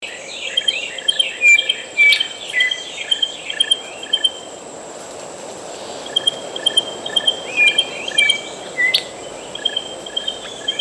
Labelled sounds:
Stierling's Wren-Warbler (Calamonastes stierlingi)
- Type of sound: song
- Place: Hoedspruit, South Africa
- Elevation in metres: 550
- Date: 2020-02-10 12:30